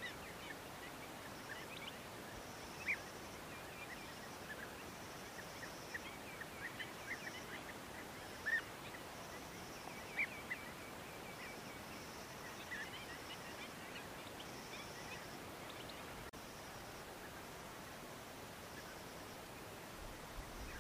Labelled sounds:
European Bee-eater (Merops apiaster)